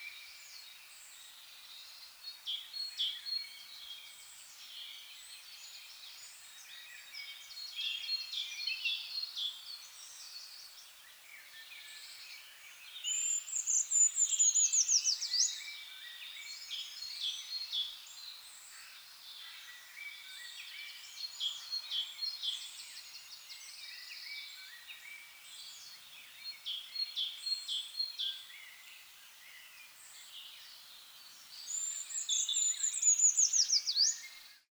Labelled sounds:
Eurasian Treecreeper (Certhia familiaris)
- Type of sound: song